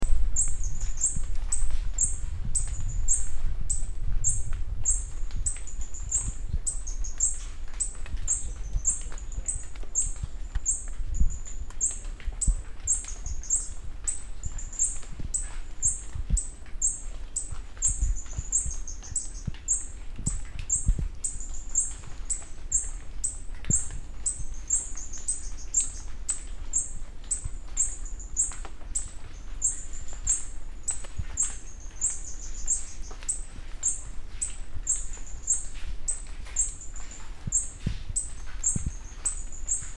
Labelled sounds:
Tawny-bellied Hermit (Phaethornis syrmatophorus)
- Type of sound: song
- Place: Near El Cairo, Choco, Colombia
- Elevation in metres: 2100
- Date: 2008-02-14 08:45
- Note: Bird lekking whole day